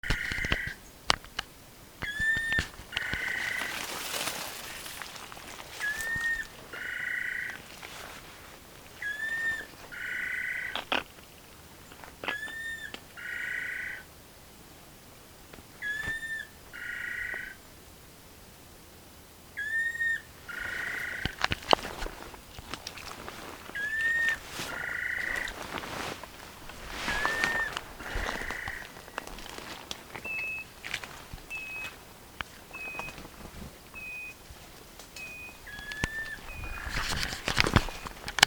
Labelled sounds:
Muisca Antpitta (Grallaria rufula)
- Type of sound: alarm call
- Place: BioAndina Reserve entrance Road, Guasca, Cundinamarca, Colombia
- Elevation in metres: 2700
- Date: 2014-06-08 09:00